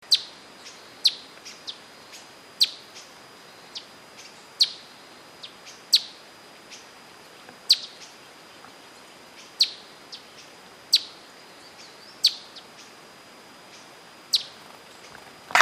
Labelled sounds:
Ruby-crowned Tanager (Tachyphonus coronatus)
- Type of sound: call
- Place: Palma Sola, Santa Catarina, Brazil
- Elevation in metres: 850
- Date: 2013-09-11 16:30